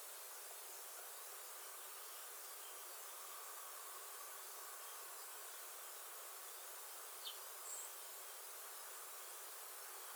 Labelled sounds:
Eurasian Tree Sparrow (Passer montanus)